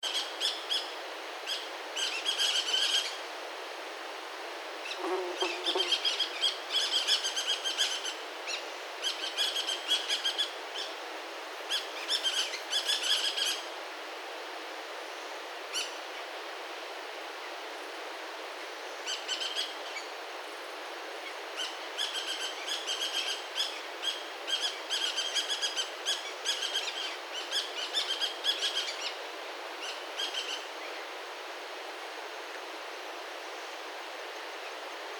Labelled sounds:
White-eared Parakeet (Pyrrhura leucotis)
- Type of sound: call, song
- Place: Reserva Ecológica dos Petroleiros, Tinguá, Nova Iguaçu, RJ, Brazil
- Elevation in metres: 250
- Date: 2018-03-03 12:00
- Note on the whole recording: A flock ( 6~8 birds) perched in the canopy. Lowland forest